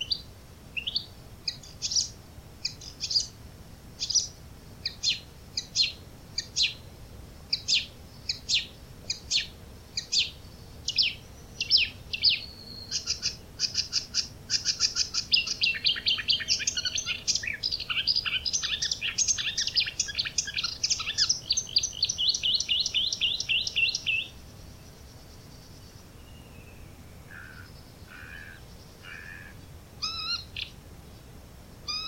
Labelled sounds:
Marsh Warbler (Acrocephalus palustris)
- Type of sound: song